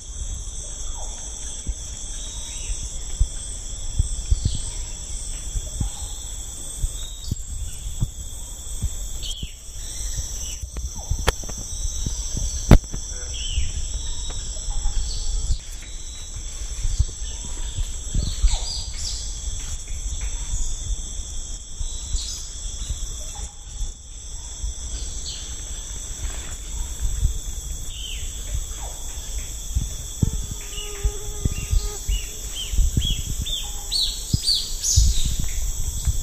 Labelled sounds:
Golden-headed Manakin (Ceratopipra erythrocephala)
- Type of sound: call